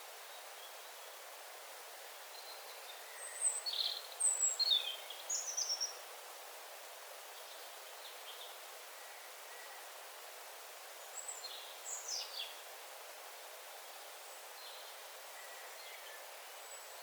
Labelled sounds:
European Robin (Erithacus rubecula)
- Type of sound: song